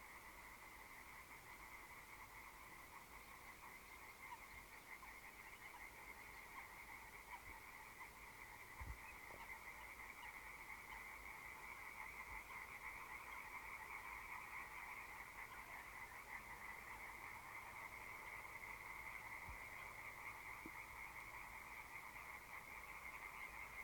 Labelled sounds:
Spotted Crake (Porzana porzana)
- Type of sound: song